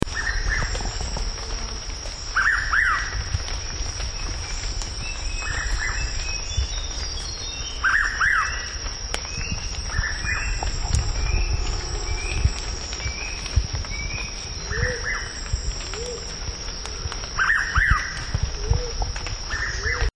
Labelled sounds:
Elegant Pitta (Pitta elegans)
- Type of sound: song
- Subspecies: maria
- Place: Lewa, Sumba, Indonesia
- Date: 2007-08-18